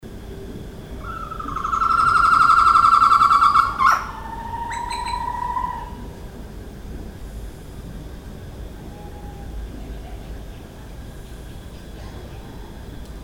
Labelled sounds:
Asian Barred Owlet (Glaucidium cuculoides)
- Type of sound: song
- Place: Wildgrass Lodge, Golaghat, Assam, India
- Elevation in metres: 90
- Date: 2020-02-01 05:30